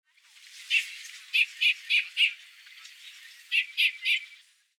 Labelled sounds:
Red-fronted Rosefinch (Carpodacus puniceus)
- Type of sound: call
- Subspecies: sikangensis
- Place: Yulong Snow Mountain, Lijiang, Yunnan, China
- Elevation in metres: 5400
- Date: 2021-07-10 11:00